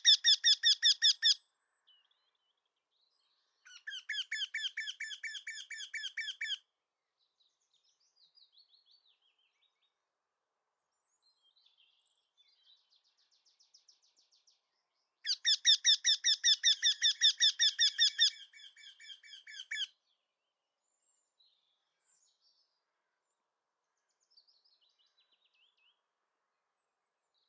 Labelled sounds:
Eurasian Wryneck (Jynx torquilla)